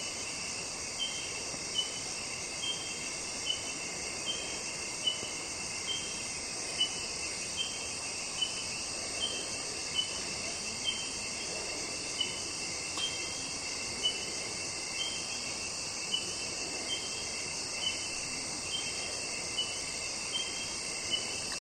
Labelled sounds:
Olive Sunbird (Cyanomitra olivacea)
- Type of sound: call